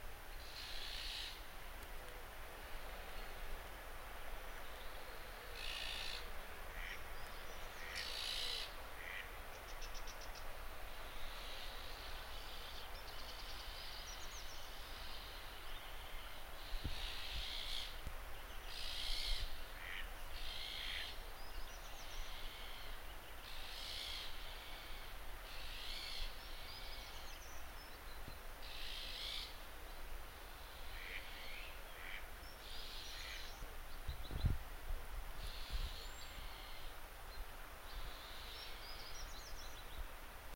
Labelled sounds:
Iberian Magpie (Cyanopica cooki)